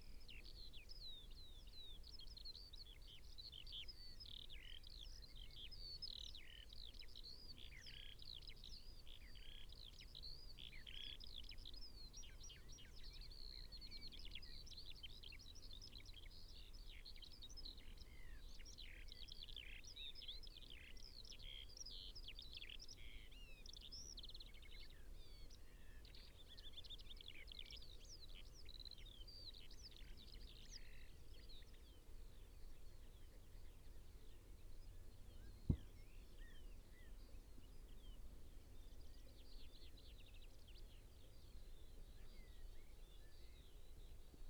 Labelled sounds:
Eurasian Skylark (Alauda arvensis)
- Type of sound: song